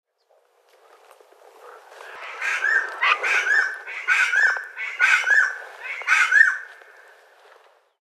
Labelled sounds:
Bearded Wood Partridge (Dendrortyx barbatus)
- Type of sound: call
- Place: Sierra de Ocotitlan, Mexico
- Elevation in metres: 1340
- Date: 2016-03-01 12:30
- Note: Very close but still not seen